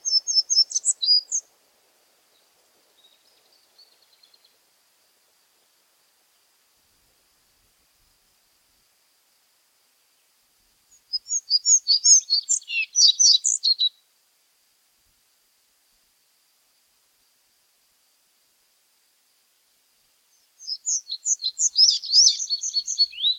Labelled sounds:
Semicollared Flycatcher (Ficedula semitorquata)
- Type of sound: song